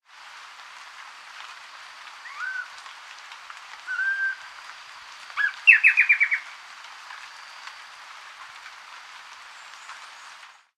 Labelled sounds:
Blackish Antbird (Cercomacroides nigrescens)
- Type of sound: song
- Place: Abra Patricia road, San Martín, Peru
- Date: 2007-12-28 10:15
- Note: ID certainty 100%. (Archiv. tape 523 side A track 36 seq. C)